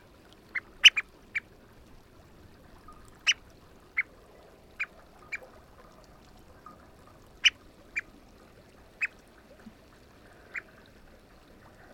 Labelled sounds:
Diademed Sandpiper-Plover (Phegornis mitchellii)
- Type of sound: call